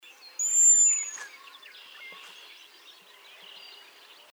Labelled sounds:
Cedar Waxwing (Bombycilla cedrorum)
- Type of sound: call
- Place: Bowdoin National Wildlife Refuge, Phillips Co., Montana, United States
- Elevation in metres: 600
- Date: 2014-06-06 05:14
- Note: just a single call